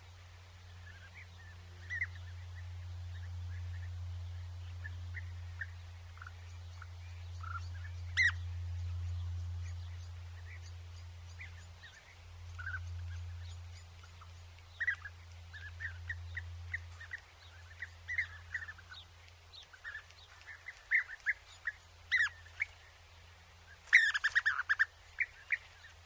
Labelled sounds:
European Bee-eater (Merops apiaster)